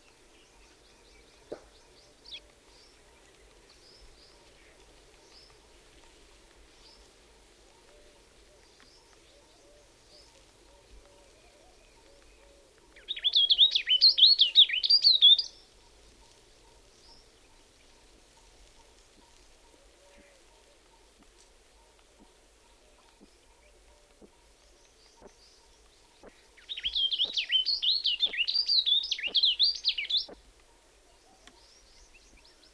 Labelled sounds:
Rufous-vented Grass Babbler (Laticilla burnesii)
- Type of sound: song